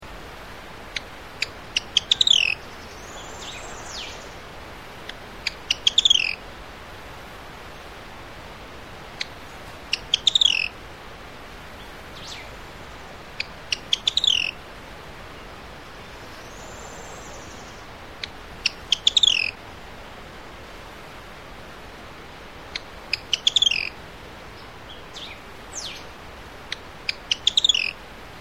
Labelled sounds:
Pearly-vented Tody-Tyrant (Hemitriccus margaritaceiventer)
- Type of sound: song
- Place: Along road down to the Río Khatu; near Inquisivi, La Paz 2050 -, Bolivia
- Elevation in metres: 2900
- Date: 1993-12-28 10:30